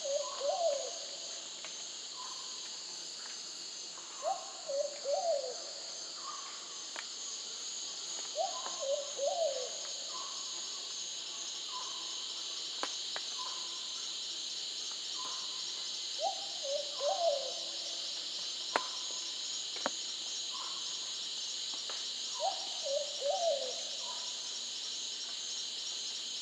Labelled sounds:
Plumbeous Pigeon (Patagioenas plumbea)
- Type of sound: song